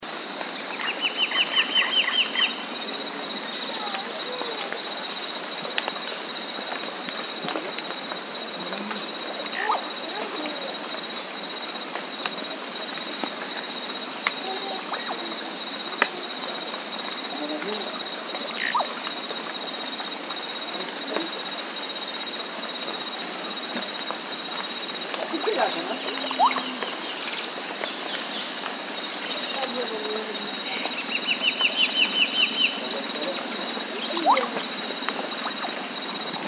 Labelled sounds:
Yellow-cheeked Becard (Pachyramphus xanthogenys)
- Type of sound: song
- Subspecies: peruanus
- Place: Villa Rica area, Pasco, Peru
- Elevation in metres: 1870
- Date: 2008-05-06 06:47